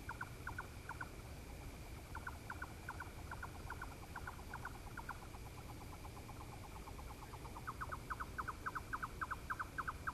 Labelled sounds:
Red-necked Nightjar (Caprimulgus ruficollis)